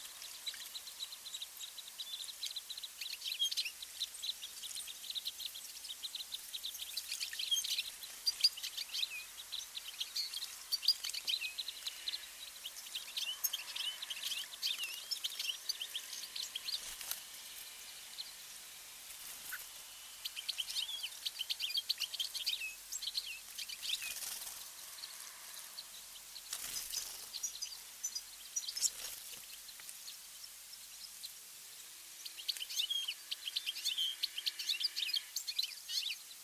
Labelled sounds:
European Goldfinch (Carduelis carduelis)